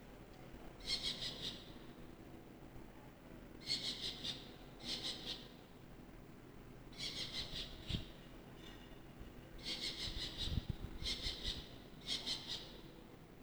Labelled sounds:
Lesser Kestrel (Falco naumanni)
- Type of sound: alarm call